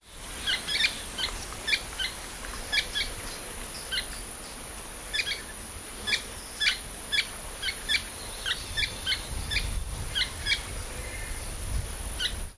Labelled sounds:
Rusty-backed Spinetail (Cranioleuca vulpina)
- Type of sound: call
- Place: Modulos de Apure, Venezuela
- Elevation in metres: 90
- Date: 2012-11-28 00:00